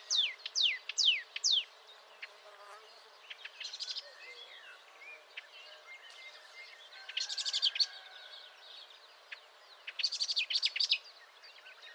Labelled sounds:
Marsh Warbler (Acrocephalus palustris)
- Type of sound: song